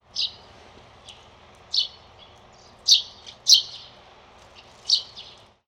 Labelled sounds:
Eurasian Tree Sparrow (Passer montanus)
- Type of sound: call
- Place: Lillskärsudden, Västerbottens län, Sweden
- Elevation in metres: 0
- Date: 2020-10-30 08:30